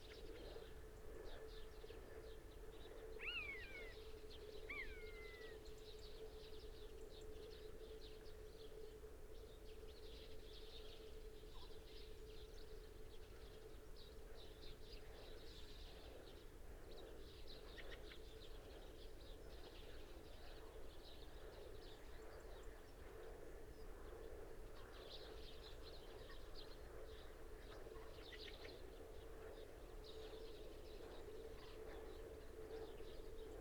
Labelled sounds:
Common Buzzard (Buteo buteo)